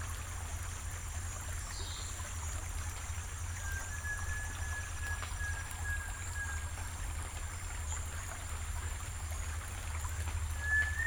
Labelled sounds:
Streak-chested Antpitta (Hylopezus perspicillatus)
- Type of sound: song